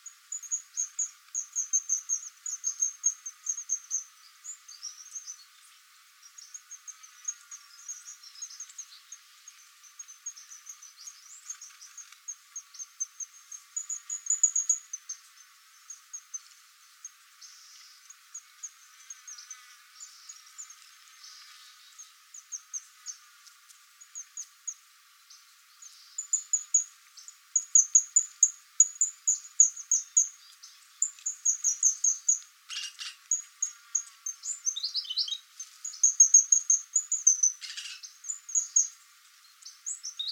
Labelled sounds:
Black-throated Sparrow (Amphispiza bilineata)
- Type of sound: call